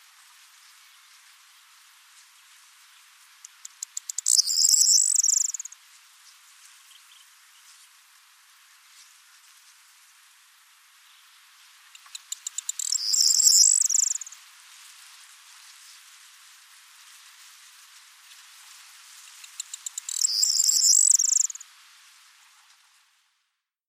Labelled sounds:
Corn Bunting (Emberiza calandra)
- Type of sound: song